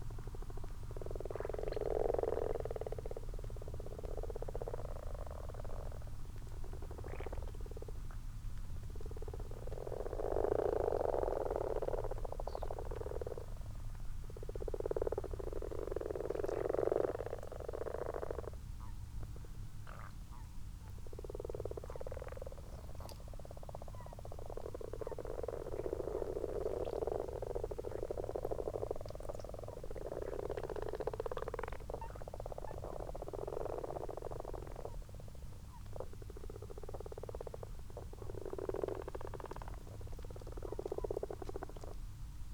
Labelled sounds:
Common Frog (Rana temporaria)
- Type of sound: advertisement call